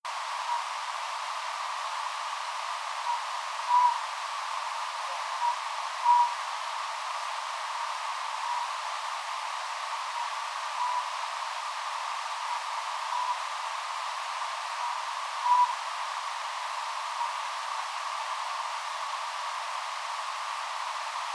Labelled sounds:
Oriental Scops Owl (Otus sunia)
- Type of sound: song
- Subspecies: japonicus
- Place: Kitami, Tokoro District, Hokkaido Prefecture, Japan
- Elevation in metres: 500
- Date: 2021-06-02 20:48
- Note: Recording by a collaborator. Equalization below 700 Hz. Please refer to the report. Moderately noise-reduced and amplified version of XC655604